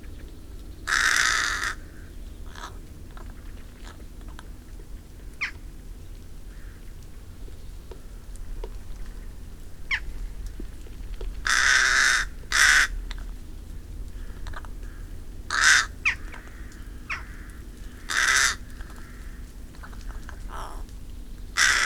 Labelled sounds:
Rook (Corvus frugilegus)
- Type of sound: call